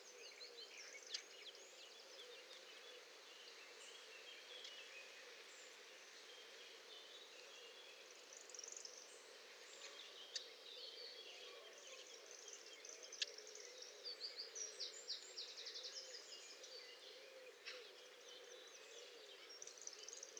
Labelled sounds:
Common Grasshopper Warbler (Locustella naevia)
- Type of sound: alarm call, call, flight call, subsong, various calls
- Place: Gif-sur-Yvette, Essonne, Île-de-France, France
- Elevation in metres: 70
- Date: 2020-07-26 06:00